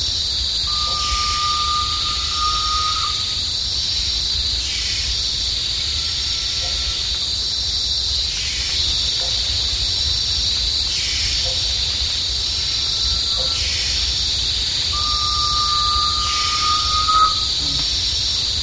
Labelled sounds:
Black-crowned Pitta (Erythropitta ussheri)
- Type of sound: song